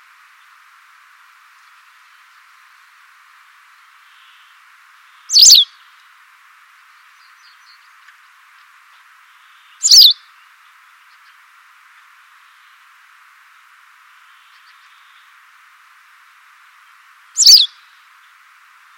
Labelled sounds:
White Wagtail (Motacilla alba)
- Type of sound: call